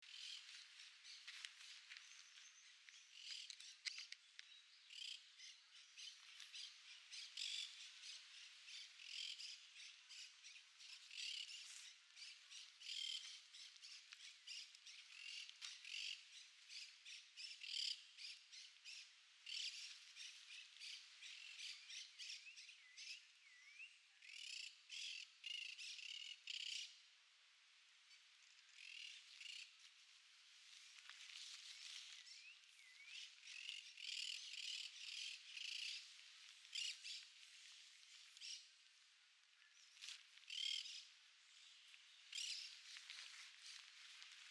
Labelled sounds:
Monk Parakeet (Myiopsitta monachus)
- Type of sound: call
- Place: Praia Vermelha, Rio de Janeiro, Brazil
- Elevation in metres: 3
- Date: 2016-11-05 14:15
- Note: Perched in a palm tree near the beach, raining. Recording filtered